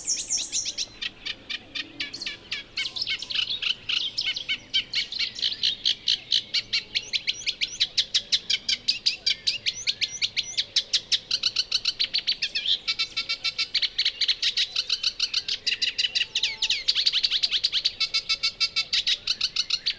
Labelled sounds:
Eurasian Reed Warbler (Acrocephalus scirpaceus)
- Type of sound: song